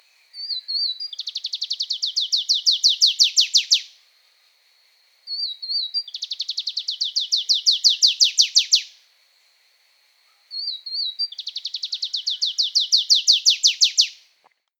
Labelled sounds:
Buff-rumped Warbler (Myiothlypis fulvicauda)
- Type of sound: song
- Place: Mana Dulce, Cundinamarca, Colombia
- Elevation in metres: 380
- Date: 2020-03-05 10:00